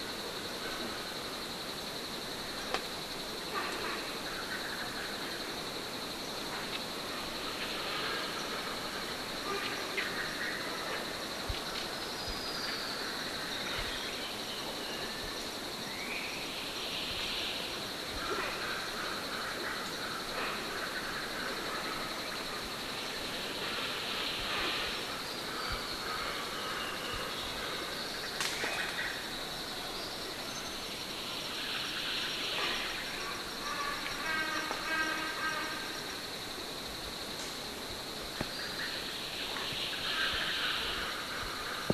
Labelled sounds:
Tanzanian Illadopsis (Illadopsis distans)